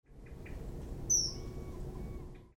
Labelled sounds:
Common Kingfisher (Alcedo atthis)
- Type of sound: call
- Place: Akcja Siemianowka Bird Ringing Station (near Siemianowka), Podlaskie Voivodeship, Poland
- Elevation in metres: 150
- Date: 2021-09-11 05:00